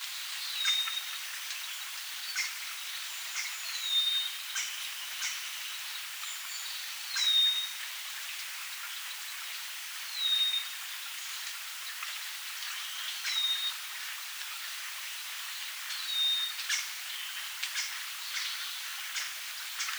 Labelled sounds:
Golden-naped Finch (Pyrrhoplectes epauletta)
- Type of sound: call
- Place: Eaglenest WLS - Lama Camp, India
- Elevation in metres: 2400
- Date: 2017-03-02 08:30
- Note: In forested gully above the camp. Himalayan Striped Squirrel in background